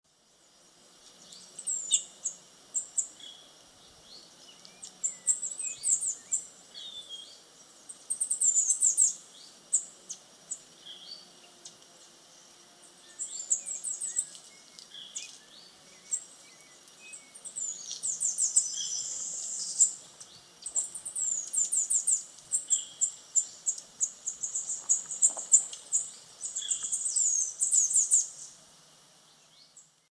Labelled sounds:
Montane Woodcreeper (Lepidocolaptes lacrymiger)
- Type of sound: call, song
- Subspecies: aequatorialis
- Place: Pichincha: 1-4 km SSW of Tandayapa, Ecuador
- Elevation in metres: 1900